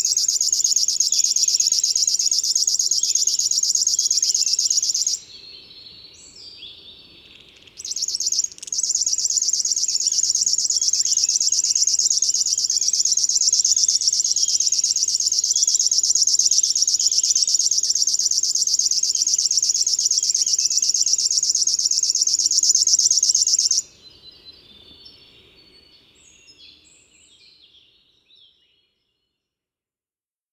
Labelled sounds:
River Warbler (Locustella fluviatilis)
- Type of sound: song